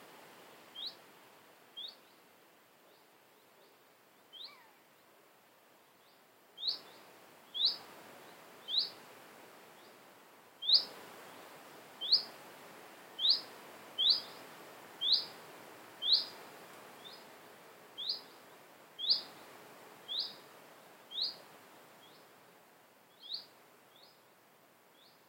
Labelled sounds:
Common Chiffchaff (Phylloscopus collybita)
- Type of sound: call